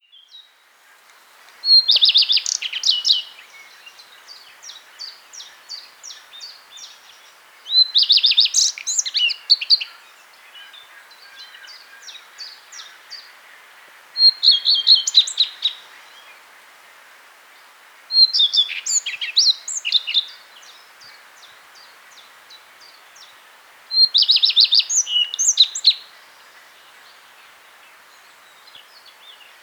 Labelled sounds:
Common Redstart (Phoenicurus phoenicurus)
- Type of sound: song
- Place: Schiermonnikoog, Schiermonnikoog, Friesland, Netherlands
- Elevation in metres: 0
- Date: 2015-05-03 12:00